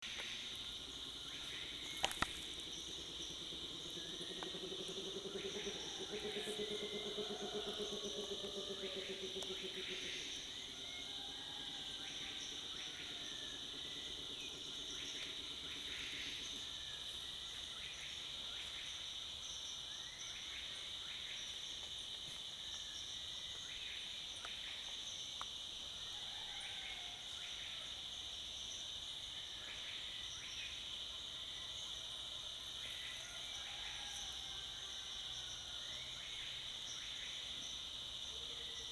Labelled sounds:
Usambara Eagle-Owl (Bubo vosseleri)
- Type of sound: call
- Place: Korogwe, Tanga Region, Tanzania
- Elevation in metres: 1000
- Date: 2018-09-30 05:30
- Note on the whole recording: Response to playback from a pair. Recorded with a Roland R-05 voice recorder. No microphone. Unedited